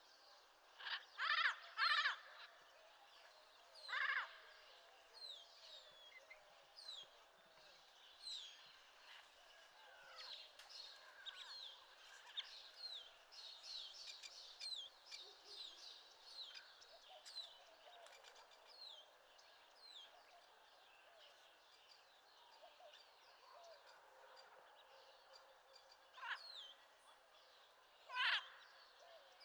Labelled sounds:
Yellow-headed Amazon (Amazona oratrix)
- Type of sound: call
- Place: Oaxaca, San Augustin Etla, terreno de Golf, Mexico
- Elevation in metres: 1700
- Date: 2021-01-03 09:00